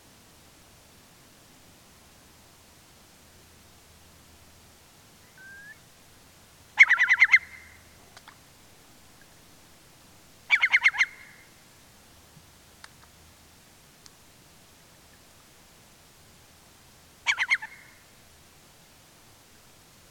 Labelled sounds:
Eurasian Curlew (Numenius arquata)